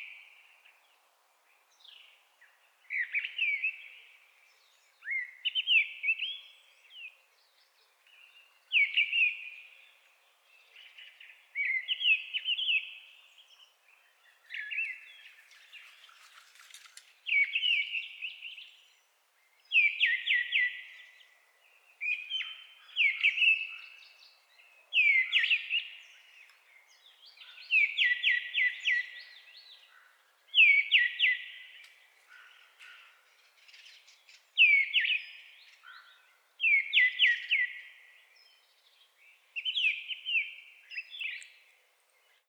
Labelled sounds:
Mistle Thrush (Turdus viscivorus)
- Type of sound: song